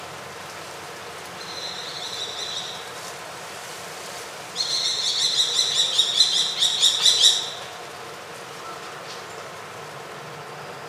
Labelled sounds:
Common Kestrel (Falco tinnunculus)
- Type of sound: call, flight call
- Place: Montpellier, Hérault, Occitanie, France
- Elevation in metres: 40
- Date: 2023-10-05 18:11